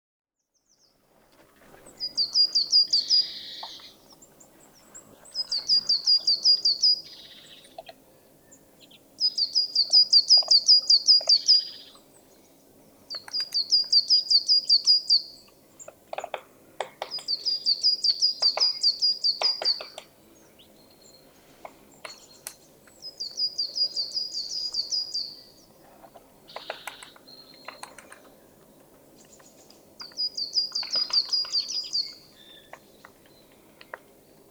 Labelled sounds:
Coal Tit (Periparus ater)
- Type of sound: song
- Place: Stange, Hedmark, Norway
- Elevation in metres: 150
- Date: 2018-03-16 11:30